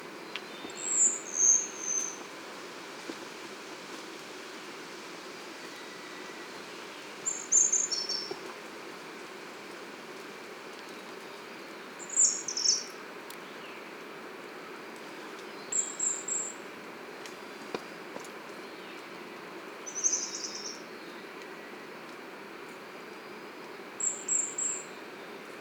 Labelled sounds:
Snowy-browed Flycatcher (Ficedula hyperythra)
- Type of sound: song
- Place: Zhongzhiguan Trail, Taiwan
- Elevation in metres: 2300
- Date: 2020-06-16 14:00